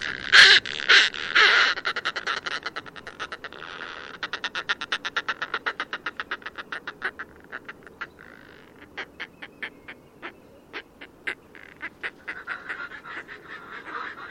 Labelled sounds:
Northern Fulmar (Fulmarus glacialis)
- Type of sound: call